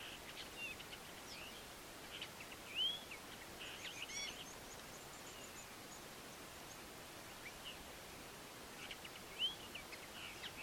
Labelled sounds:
Common Linnet (Linaria cannabina)